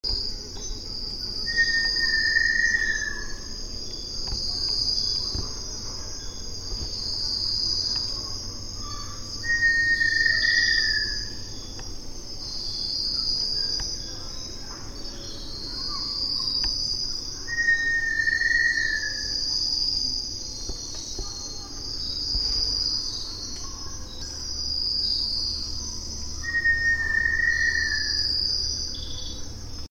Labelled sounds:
Little Tinamou (Crypturellus soui)
- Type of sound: song
- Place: Serra dos Carajás. Near airport, Brazil
- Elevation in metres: 650
- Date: 2002-02-01 18:43
- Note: terra firme secondary growth - almost dark